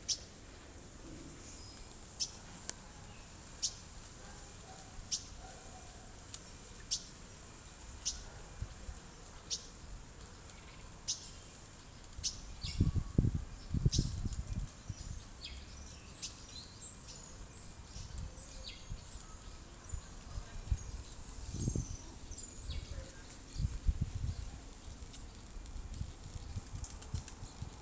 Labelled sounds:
Red-billed Firefinch (Lagonosticta senegala)
- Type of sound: call
- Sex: male
- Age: adult
- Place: Gwarinpa Estate, Abuja, Federal Capital Territory, Nigeria
- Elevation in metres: 460
- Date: 2021-07-30 18:00